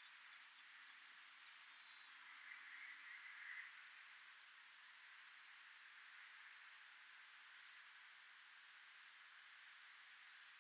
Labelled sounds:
Red Avadavat (Amandava amandava)
- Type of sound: call